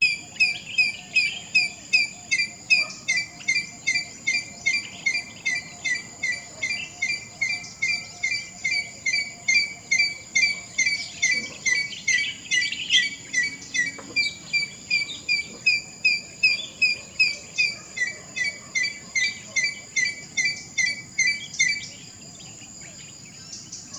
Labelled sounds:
African Grey Hornbill (Lophoceros nasutus)
- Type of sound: song
- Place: Lagune de Somone (Guéréo), Thiès, Senegal
- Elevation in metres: 0
- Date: 2022-10-29 08:35